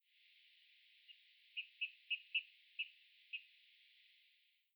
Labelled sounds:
Water Rail (Rallus aquaticus)
- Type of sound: nocturnal flight call
- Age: adult
- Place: Nijensleek, Westerveld, Drenthe, Netherlands
- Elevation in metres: 10
- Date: 2020-05-17 23:50
- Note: most probably a NFC. whole evening long no water rail heard or seen